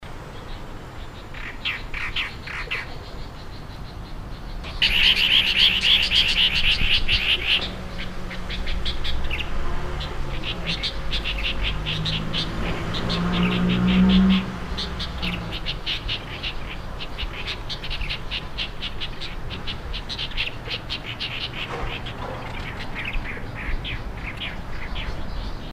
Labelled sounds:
Ayeyarwady Bulbul (Pycnonotus blanfordi)
- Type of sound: call
- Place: Mae Sot, Amphoe Mae Sot, Chang Wat Tak, Thailand
- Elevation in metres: 200
- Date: 2018-11-07 18:00
- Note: Roosting group in bamboo. Waste ground/parking with Samanea saman and Muntingia calabra trees; near water; downtown. Recent colonist/new discovery within Thailand national bounfdary